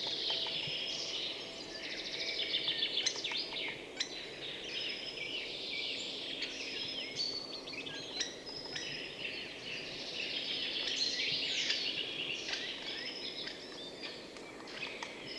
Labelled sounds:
Great Spotted Woodpecker (Dendrocopos major)